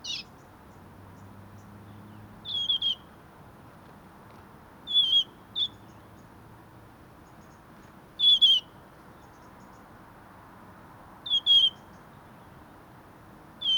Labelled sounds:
European Robin (Erithacus rubecula)